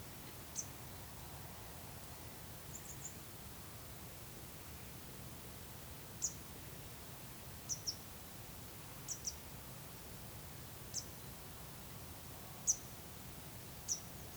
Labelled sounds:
Grey Wagtail (Motacilla cinerea)
- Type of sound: call
- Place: Suedsee, Laupheim, Biberach, Tübingen, Baden-Württemberg, Germany
- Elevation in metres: 500
- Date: 2023-09-09 09:00